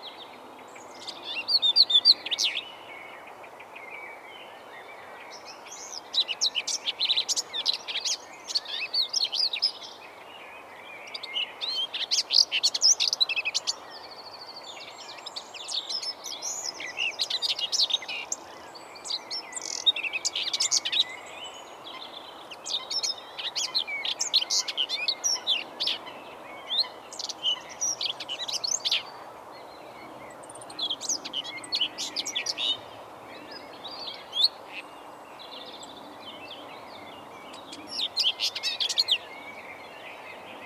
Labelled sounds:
Common Whitethroat (Curruca communis)